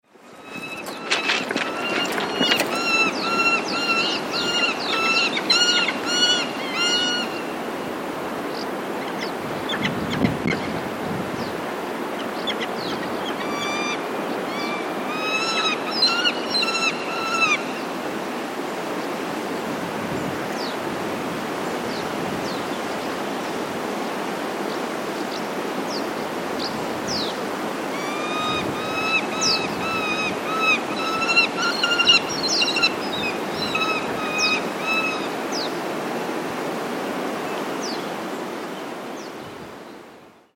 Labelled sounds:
Peregrine Falcon (Falco peregrinus)
- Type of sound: call, flight call
- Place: Ponte de Gundián, Vedra, A Coruña, Galicia, Spain
- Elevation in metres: 90
- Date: 2020-07-07 19:00